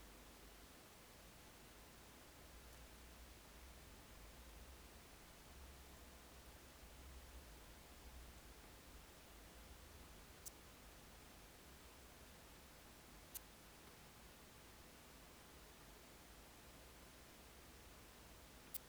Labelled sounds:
Raymond's Bush-cricket (Yersinella raymondii)
- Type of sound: calling song